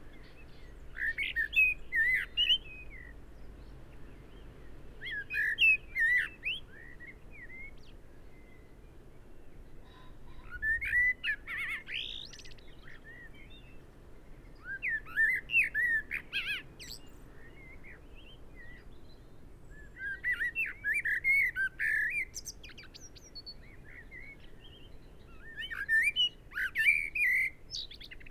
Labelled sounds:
Common Blackbird (Turdus merula)
- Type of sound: song